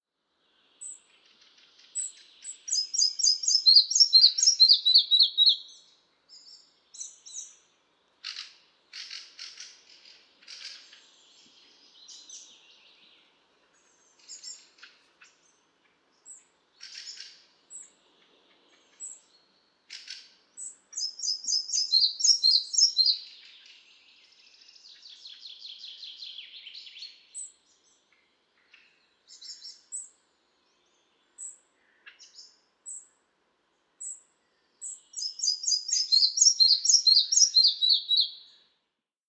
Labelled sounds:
Red-breasted Flycatcher (Ficedula parva)
- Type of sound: song
- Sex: male
- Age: adult
- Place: Stora Tuvan, Umeå, Västerbottens län, Sweden
- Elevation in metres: 0
- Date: 2021-06-17 06:00